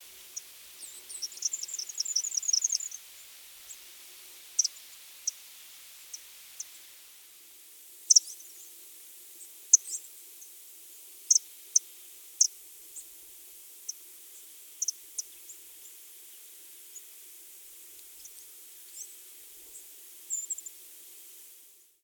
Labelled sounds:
Variegated Fairywren (Malurus lamberti)
- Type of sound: call
- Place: Royal National Park, New South Wales, Australia
- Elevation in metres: 40
- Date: 2017-05-21 11:00
- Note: Typical calls. Three birds present in feeding group. Coastal heath